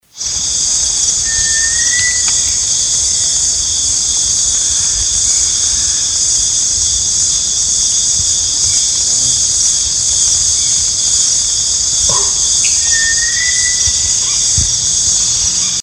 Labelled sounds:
Little Tinamou (Crypturellus soui)
- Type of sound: call
- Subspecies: nigriceps
- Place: Orellana: 'Maxus' road km 37 (27 km SSE Pompeya), Ecuador
- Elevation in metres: 250
- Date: 1994-07-21 8:30